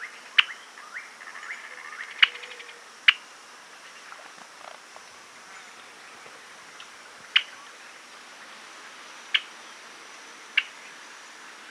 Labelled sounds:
Rusty-fronted Tody-Flycatcher (Poecilotriccus latirostris)